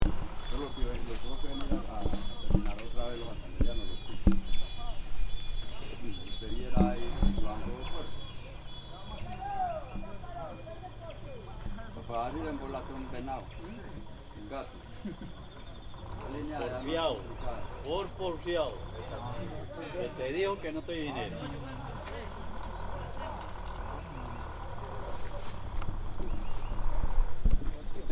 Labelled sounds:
Yellow-faced Grassquit (Tiaris olivaceus)
- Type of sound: song
- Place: Ebéjico, Antioquia, Colombia
- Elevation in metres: 1100
- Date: 2017-06-30 08:30
- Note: Final cut of the individual on XC454474